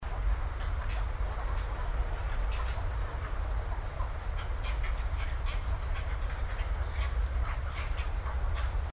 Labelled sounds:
Common Kingfisher (Alcedo atthis)
- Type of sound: call, flight call
- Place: Córdoba, Córdoba, Andalucía, Spain
- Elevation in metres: 130
- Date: 2017-10-31